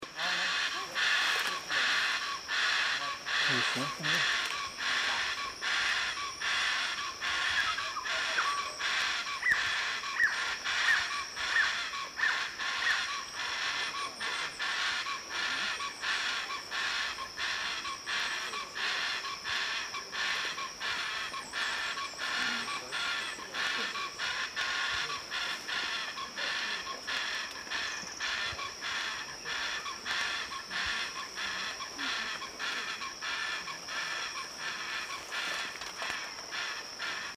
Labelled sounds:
Pesquet's Parrot (Psittrichas fulgidus)
- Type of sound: call
- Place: lower trail above powerstation, Tabubil, Western Province, Papua New Guinea
- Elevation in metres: 550
- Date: 1996-08-09 08:30
- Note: Reference: NG2: 1:21:30-1:22:10